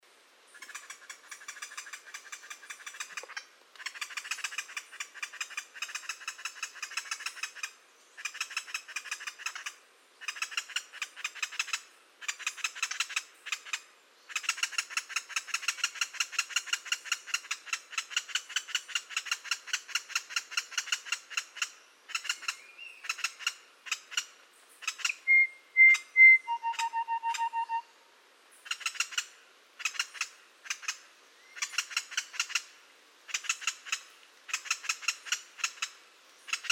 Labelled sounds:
Rufous-and-white Wren (Thryophilus rufalbus)
- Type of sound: call, song
- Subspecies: rufalbus
- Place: Limonar, near El Triunfo, Chiapas, Mexico
- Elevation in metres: 1200
- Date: 2015-03-27 12:14
- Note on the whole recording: pair in response to playback of call notes in prior recording (XC335474)